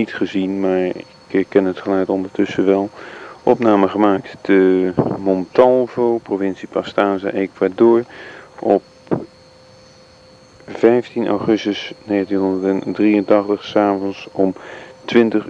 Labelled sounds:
Dendropsophus bifurcus